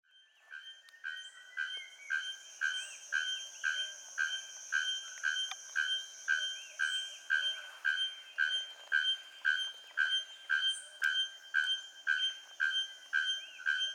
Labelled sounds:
Bare-throated Bellbird (Procnias nudicollis)
- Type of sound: canto
- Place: Proximidades da Pousada Oikos, Brazil
- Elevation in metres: 1075
- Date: 2019-11-07 16:20
- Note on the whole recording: Machos